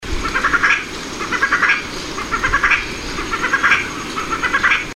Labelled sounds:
Red Spurfowl (Galloperdix spadicea)
- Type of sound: call
- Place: mt. abu, India
- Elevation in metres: 1500
- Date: 2012-05-29